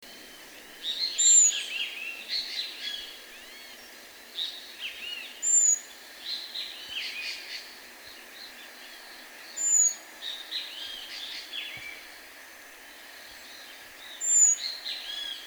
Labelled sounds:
Chestnut-backed Tanager (Stilpnia preciosa)
- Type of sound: call
- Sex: male
- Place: Monte Alegre, Telêmaco Borba, Paraná, Brazil
- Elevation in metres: 850
- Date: 2016-08-13 16:30
- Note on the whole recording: FCF2000 - Fonoteca Casa da Floresta